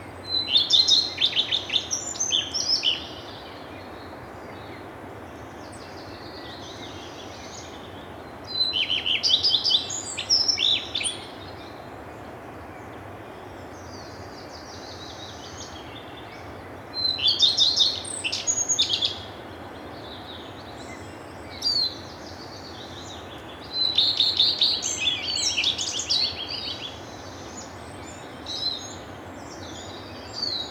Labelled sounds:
Common Redstart (Phoenicurus phoenicurus)
- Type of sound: song